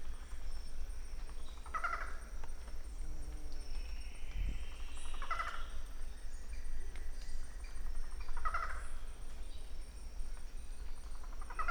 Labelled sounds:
Barred Forest Falcon (Micrastur ruficollis)
- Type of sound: song